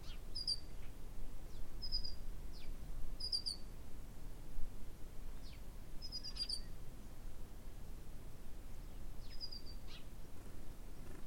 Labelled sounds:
Dunnock (Prunella modularis)
- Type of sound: call